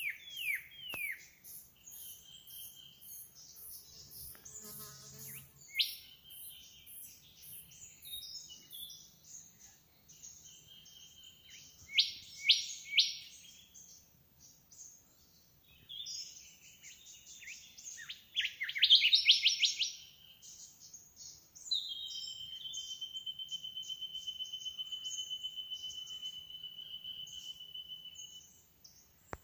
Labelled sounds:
Rufous Whistler (Pachycephala rufiventris)
- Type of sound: song